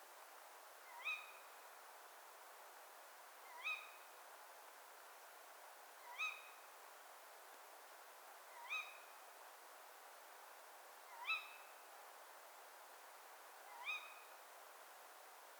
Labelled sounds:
Tawny Owl (Strix aluco)
- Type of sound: call, song
- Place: Stolowe Mts. National Park (near Kudowa-Zdrój), Kłodzko County, Lower Silesian Voivodeship, Poland
- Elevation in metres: 750
- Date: 2020-03-29 4:40